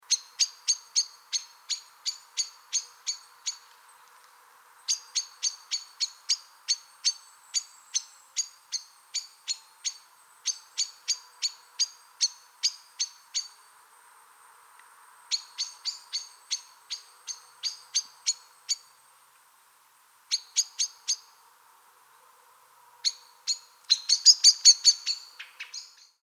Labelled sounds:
Common Blackbird (Turdus merula)
- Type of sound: alarm call
- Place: Messigny-et-Vantoux, Côte-d'Or, Bourgogne Franche-Comté, France
- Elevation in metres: 340
- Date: 2017-11-02 06:00